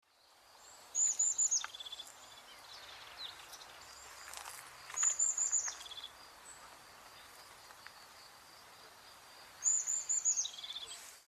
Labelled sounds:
European Crested Tit (Lophophanes cristatus)
- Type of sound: song
- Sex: male
- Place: Sete Fontes, São Victor (near Braga) Braga, Portugal
- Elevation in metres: 220
- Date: 2020-05-20 11:57